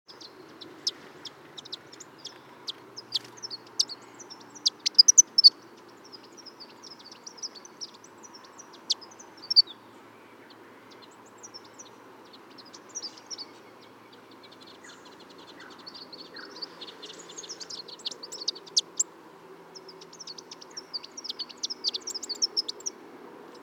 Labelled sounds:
Yellow-rumped Thornbill (Acanthiza chrysorrhoa)
- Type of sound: Call
- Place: Peter Murrell Conservation Area, Tas, Australia
- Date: 2012-01-02 12:15